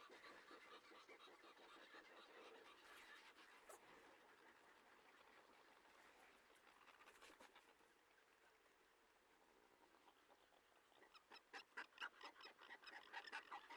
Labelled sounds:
Antarctic Petrel (Thalassoica antarctica)